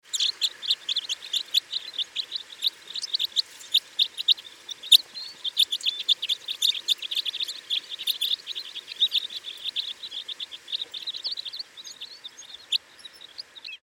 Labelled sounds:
Red Crossbill (Loxia curvirostra)
- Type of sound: call
- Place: Vysoké Tatry, Poprad District, Prešov Region, Slovakia
- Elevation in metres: 1300
- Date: 2016-12-29 14:00
- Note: Mostly g, birds starting to flight from the Spruce over the stream (Poprad)